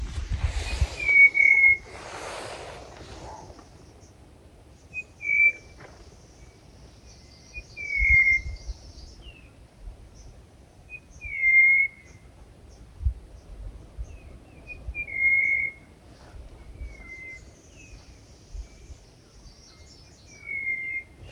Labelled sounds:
Olive-flanked Ground Robin (Cossypha anomala)
- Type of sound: song
- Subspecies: mbuluensis
- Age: adult
- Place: Mer, Babati, Mkoa wa Manyara, Tanzania
- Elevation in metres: 2300
- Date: 2023-07-27 10:10